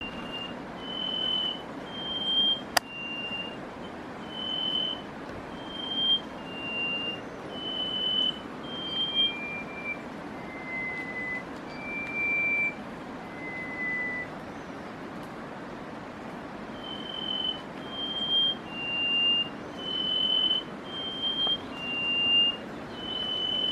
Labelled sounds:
Chestnut-breasted Wren (Cyphorhinus thoracicus)
- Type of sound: call, song
- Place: Patoyaco SanFrancisco, Putumayo, Colombia
- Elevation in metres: 1900
- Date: 2015-08-16 13:00
- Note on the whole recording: se escucharon dos individuos... en en bosque tupido cerca a bosque primario ( bosques andinoamazonicos)